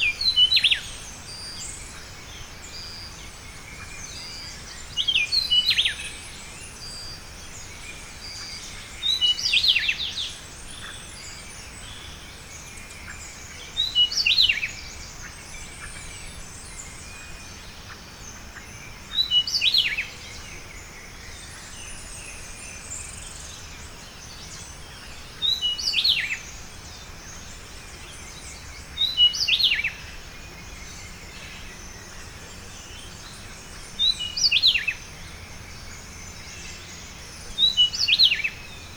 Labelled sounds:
Rufous-breasted Wren (Pheugopedius rutilus)
- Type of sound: song